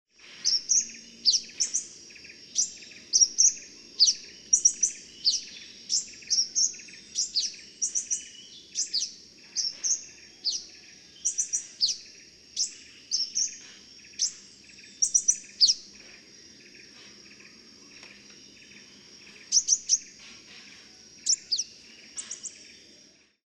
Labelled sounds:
Van Hasselt's Sunbird (Leptocoma brasiliana)